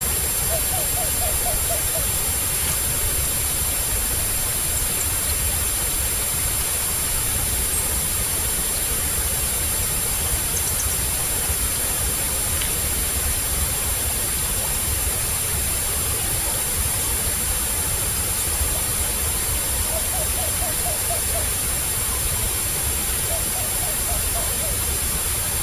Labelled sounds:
White-throated Tapaculo (Scelorchilus albicollis)
- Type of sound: call
- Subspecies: albicollis
- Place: Mahuida, La Reina, Santiago, Chile
- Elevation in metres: 1000
- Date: 2007-06-18 12:35
- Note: chilean name Tapaculo